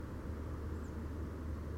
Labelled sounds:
Western Yellow Wagtail (Motacilla flava)
- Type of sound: nocturnal flight call
- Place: Saint-Junien, Haute-Vienne, Nouvelle-Aquitaine, France
- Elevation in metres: 220
- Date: 2021-10-15 00:33